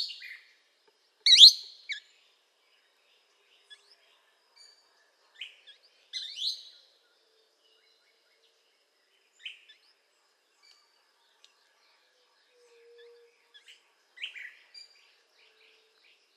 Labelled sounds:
Thick-billed Kingbird (Tyrannus crassirostris)
- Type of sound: call